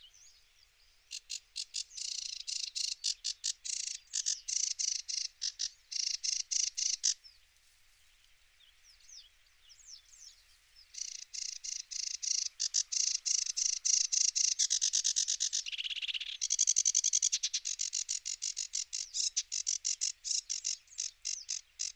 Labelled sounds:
Sedge Warbler (Acrocephalus schoenobaenus)
- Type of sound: song
- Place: Saint-Vigor-d'Ymonville, Seine-Maritime, Normandie, France
- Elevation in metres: 0
- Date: 2020-06-03 10:10
- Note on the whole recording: Tascam DR05 - Dodotronic AOM5024L parabole. Techno-bird